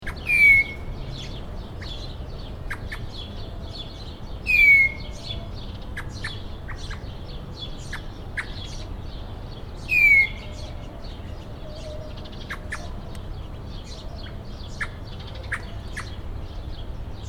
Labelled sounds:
Rufous-backed Thrush (Turdus rufopalliatus)
- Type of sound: alarm call
- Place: MEX, Oax, oaxaca Jardin Botanico, Mexico
- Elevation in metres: 1600
- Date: 2010-06-26